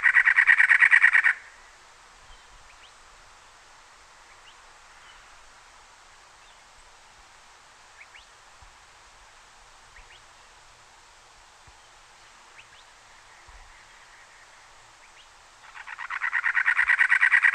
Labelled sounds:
Cactus Wren (Campylorhynchus brunneicapillus)
- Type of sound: song